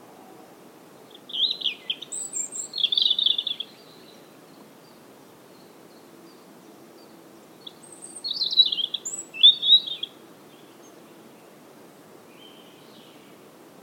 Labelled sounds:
European Robin (Erithacus rubecula)
- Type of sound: song